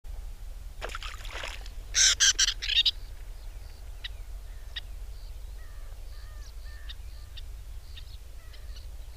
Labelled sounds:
Little Tern (Sternula albifrons)
- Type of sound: flight call
- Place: salinas de bonanza, sanlúcar de barrameda, cádiz, andalucía, Spain
- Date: 2016-06-18
- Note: Zambullida y gritos en una zona de pesca en una tabla de salina cerca de una estación de bombeo de agua. Al funcionar la bomba el agua se mueve y los pequeños animalillos afloran a la superficie lo que las aves aprovechan para comer